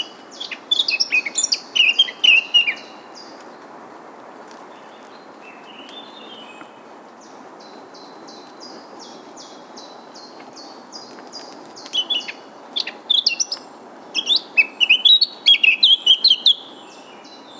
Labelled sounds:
Eurasian Blackcap (Sylvia atricapilla)
- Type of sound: song